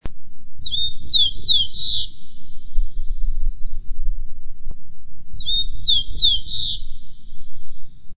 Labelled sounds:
Rufous-collared Sparrow (Zonotrichia capensis)
- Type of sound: song
- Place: Facultad de Veterinaria, Universidad de Chile, La Pintana, Santiago., Chile
- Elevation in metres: 600
- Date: 2003-11-21 00:02